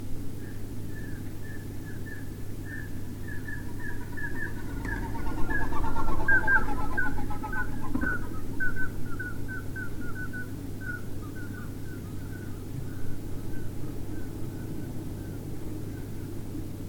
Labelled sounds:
Common Scoter (Melanitta nigra)
- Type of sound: nocturnal flight call
- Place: Great Britain (near Filey), North Yorkshire, England, United Kingdom
- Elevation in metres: 40
- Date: 2021-04-14 02:30
- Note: wingbeats too